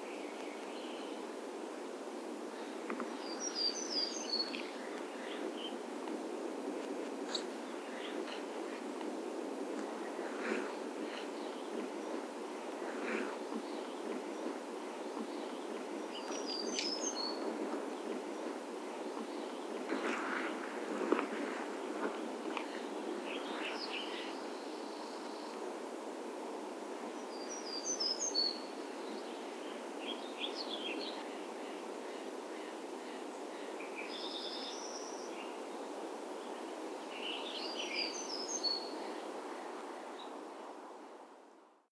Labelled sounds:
Hermit Warbler (Setophaga occidentalis)
- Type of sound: song